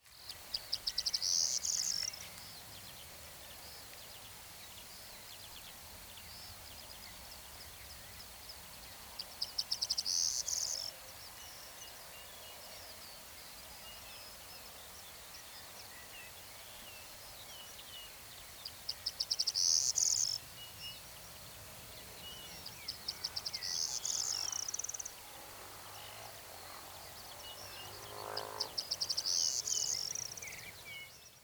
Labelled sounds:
Corn Bunting (Emberiza calandra)
- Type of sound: song
- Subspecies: calandra
- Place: Laconnex, Genève, Switzerland
- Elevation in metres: 440
- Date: 2014-05-20 21:00